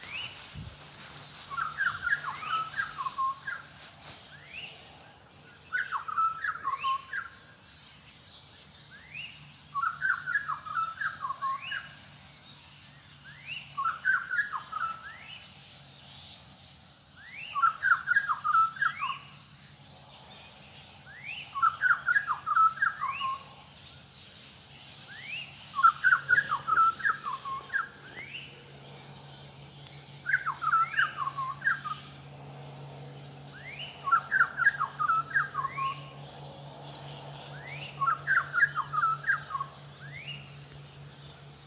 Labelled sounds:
Pied Butcherbird (Cracticus nigrogularis)
- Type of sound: dawn song